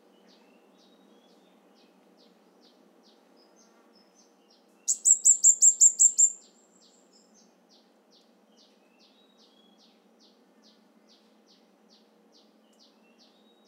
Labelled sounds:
Orange-bellied Flowerpecker (Dicaeum trigonostigma)
- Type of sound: song